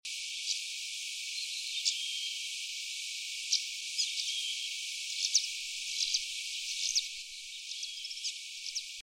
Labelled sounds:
Black-collared Swallow (Pygochelidon melanoleuca)
- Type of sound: Notes
- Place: Puerto Ayacucho, Raudal Atures, Rio Orinoco, Amazonas, Venezuela
- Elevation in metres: 48
- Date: 1985-04-04
- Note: Five or six birds coursing over Atures rapids on the Rio Orinoco. River noise filtered out